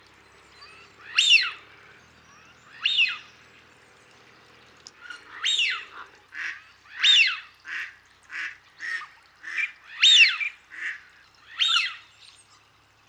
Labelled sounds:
Eurasian Wigeon (Mareca penelope)
- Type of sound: song
- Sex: male
- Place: Arrondissement de Quimper (near Plogoff), Finistere, Brittany, France
- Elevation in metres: 0
- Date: 2024-02-12 18:30